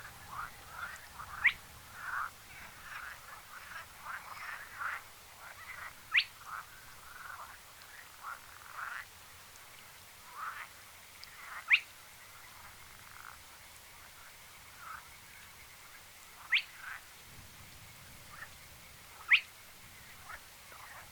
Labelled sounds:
Spotted Crake (Porzana porzana)
- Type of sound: song
- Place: Graignes-Mesnil-Angot, Manche, Normandie, France
- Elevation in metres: 0
- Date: 2018-04-24 21:59